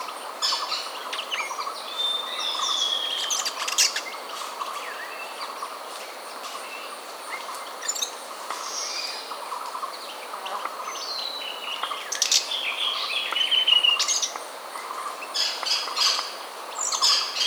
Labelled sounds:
Hainan Blue Flycatcher (Cyornis hainanus)
- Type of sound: song